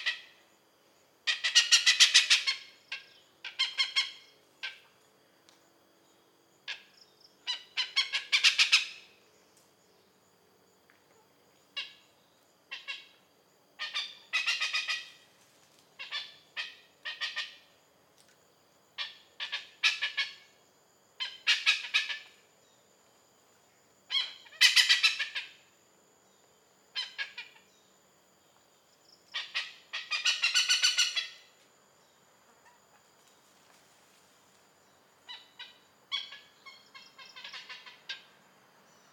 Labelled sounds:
Oriental Pied Hornbill (Anthracoceros albirostris)
- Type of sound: song